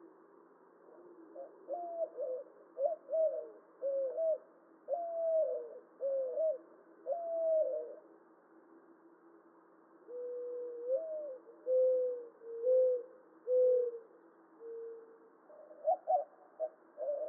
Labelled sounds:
Mourning Dove (Zenaida macroura)